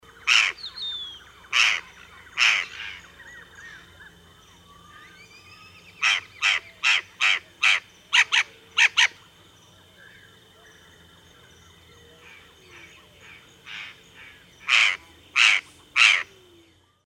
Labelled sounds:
Purplish Jay (Cyanocorax cyanomelas)
- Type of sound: call
- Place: Aquidauana, MS. Road to Barra Mansa, Brazil
- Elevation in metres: 174
- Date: 2000-01-11 07:39
- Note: Road to Barra Mansa. Scattered clumps of bushes with short grass between. Calls by at least two birds